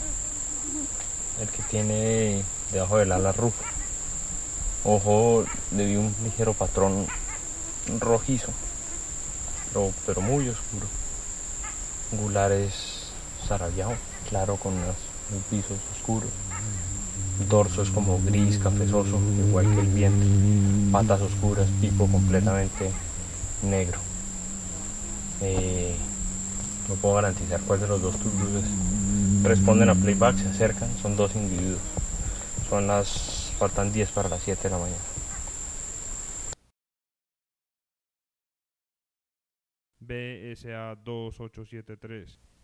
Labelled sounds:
Campina Thrush (Turdus arthuri)